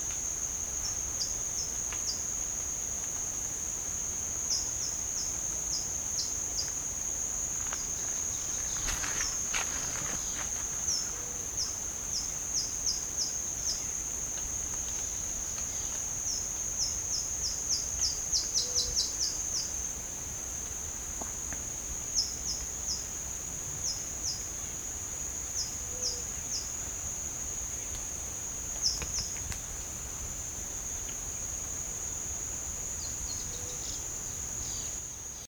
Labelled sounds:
Sapphire-throated Hummingbird (Chrysuronia coeruleogularis)
- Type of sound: song